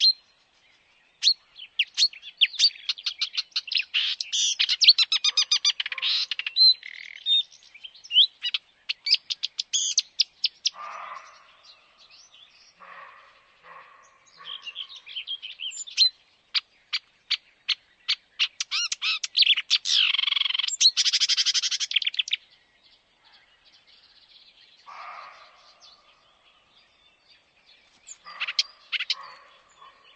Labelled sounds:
Marsh Warbler (Acrocephalus palustris)